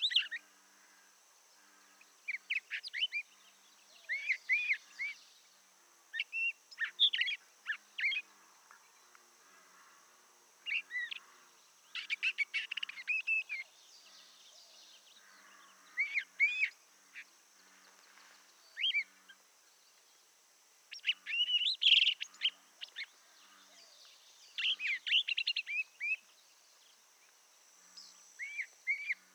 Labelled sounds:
Crissal Thrasher (Toxostoma crissale)